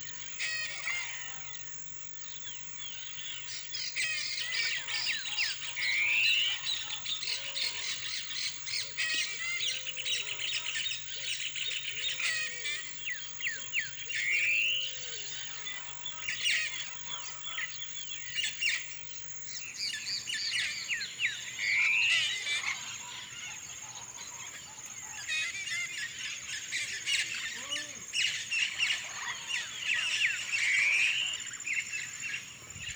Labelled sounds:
Scaly-headed Parrot (Pionus maximiliani)
- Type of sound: call
- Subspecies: siy
- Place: Barão de Melgaço, Mato Grosso, Brazil
- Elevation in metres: 130
- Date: 2023-12-07 06:00